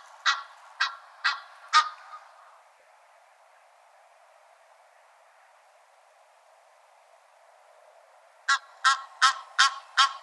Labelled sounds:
Egyptian Goose (Alopochen aegyptiaca)
- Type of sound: call